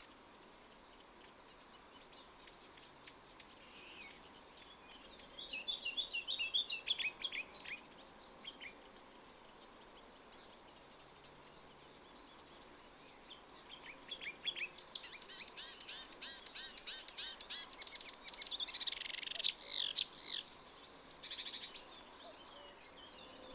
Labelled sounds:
Marsh Warbler (Acrocephalus palustris)
- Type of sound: song